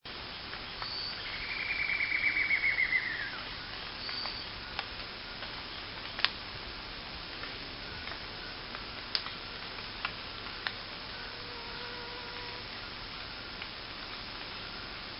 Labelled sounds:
Amazonian Barred Woodcreeper (Dendrocolaptes certhia)
- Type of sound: song
- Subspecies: medius
- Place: Marituba, Pará, Brazil
- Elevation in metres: 20
- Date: 2010-05-26 18:00